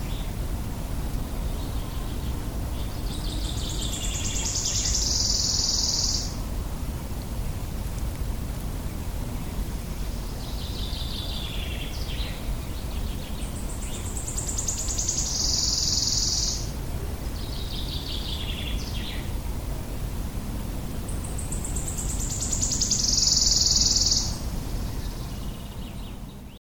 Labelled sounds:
Wood Warbler (Phylloscopus sibilatrix)
- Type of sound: Song